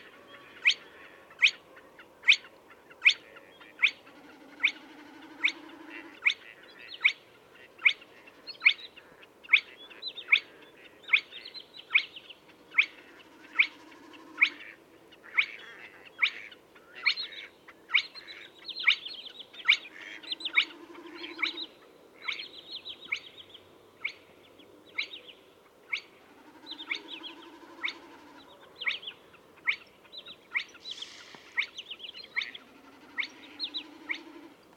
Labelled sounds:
Spotted Crake (Porzana porzana)
- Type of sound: song